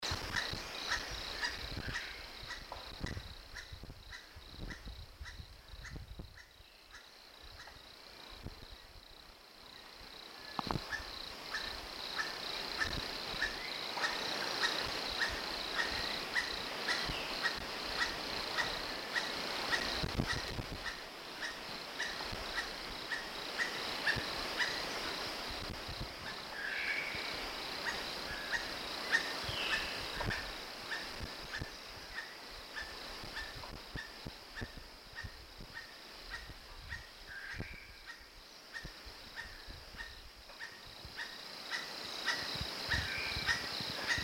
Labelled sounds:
Emerald Toucanet (Aulacorhynchus prasinus)
- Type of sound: song
- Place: RN Miraflor, Esteli, Nicaragua
- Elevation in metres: 1200
- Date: 2014-07-16 08:30